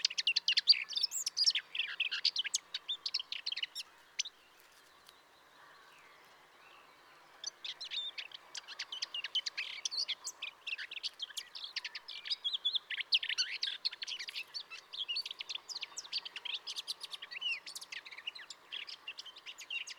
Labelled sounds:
Lesser Whitethroat (Curruca curruca)
- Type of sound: song